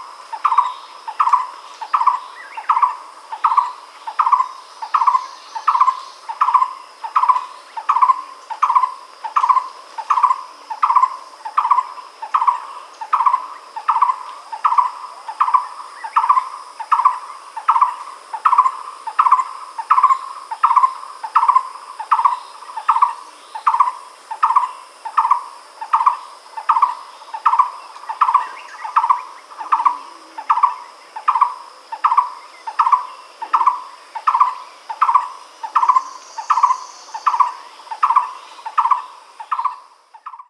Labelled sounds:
Blue-throated Barbet (Psilopogon asiaticus)
- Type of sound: song